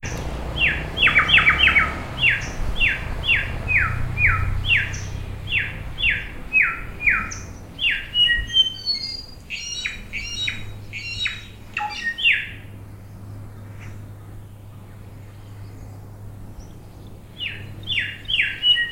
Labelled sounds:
Bare-throated Whistler (Pachycephala nudigula)
- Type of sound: song
- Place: Golo Lusang Road, Ruteng, Flores, Indonesia
- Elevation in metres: 1600
- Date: 2016-10-23 07:30